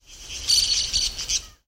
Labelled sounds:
Golden-winged Parakeet (Brotogeris chrysoptera)
- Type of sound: call
- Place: Rio Grande forest reserve, Bolívar, Venezuela
- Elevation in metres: 160
- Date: 2015-02-06 00:00